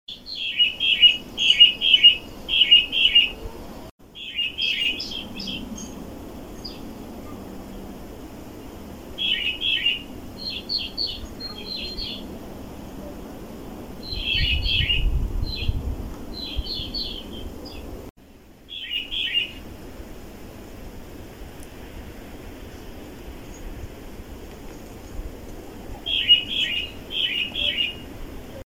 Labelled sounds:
Medium Ground Finch (Geospiza fortis)
- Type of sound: song
- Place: Ecuador: Galápagos: Sta Cruz: Las Grietas, Ecuador
- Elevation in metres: 15
- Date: 2022-06-11 11:00